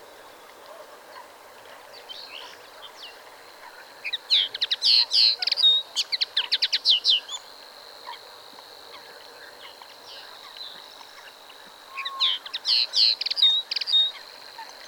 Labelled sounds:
Common Linnet (Linaria cannabina)
- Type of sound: song